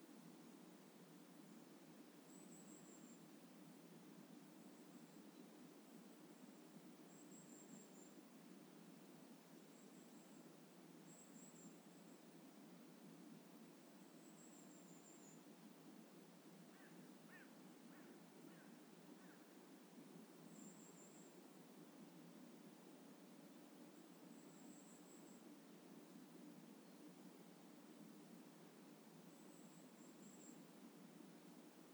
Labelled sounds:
Goldcrest (Regulus regulus)
- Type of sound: call